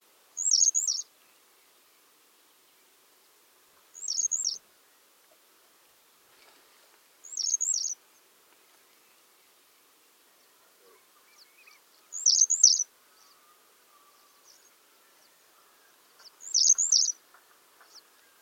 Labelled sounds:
Western Yellow Wagtail (Motacilla flava)
- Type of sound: call, song
- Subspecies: iberiae
- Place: Kenitra, Gharb-Chrarda-Beni Hssen, Morocco
- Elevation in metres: 10
- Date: 2012-04-27 06:00